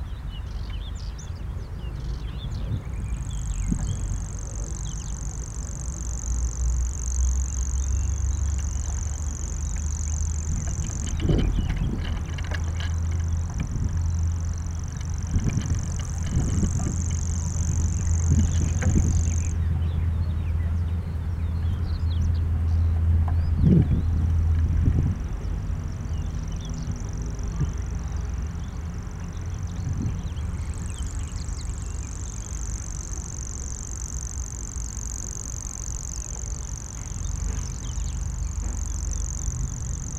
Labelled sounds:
Common Grasshopper Warbler (Locustella naevia)
- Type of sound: song